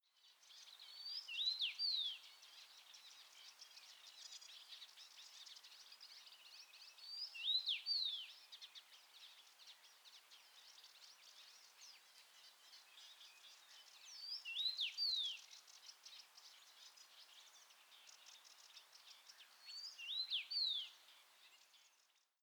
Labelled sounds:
Common Rosefinch (Carpodacus erythrinus)
- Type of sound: song
- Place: Gmina Pszczyna, Pszczyna County, Silesian Voivodeship, Poland
- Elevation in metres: 240
- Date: 2019-07-05 09:42